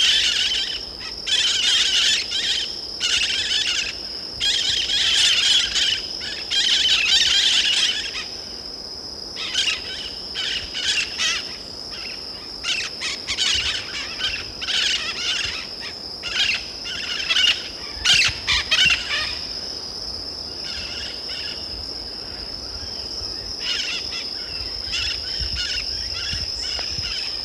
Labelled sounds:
White-eyed Parakeet (Psittacara leucophthalmus)
- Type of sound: call